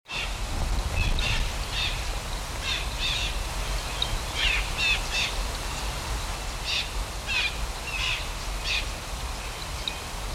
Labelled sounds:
Golden-plumed Parakeet (Leptosittaca branickii)
- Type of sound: call
- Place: Área La Ceja/Toche, Colombia
- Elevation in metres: 2800
- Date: 1998-06-08